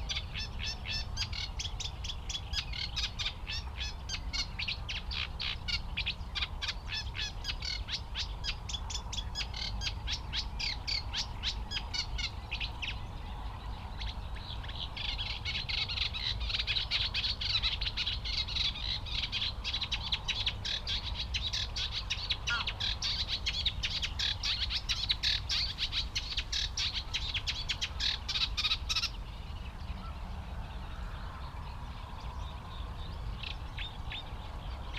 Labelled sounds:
Eurasian Reed Warbler (Acrocephalus scirpaceus)
- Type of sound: song